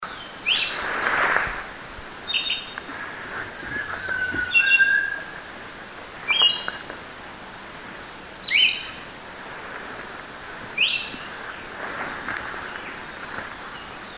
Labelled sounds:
Andean Solitaire (Myadestes ralloides)
- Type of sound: song
- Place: Gachantivá, Boyacá, Colombia
- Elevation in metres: 2600
- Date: 2017-09-05 06:44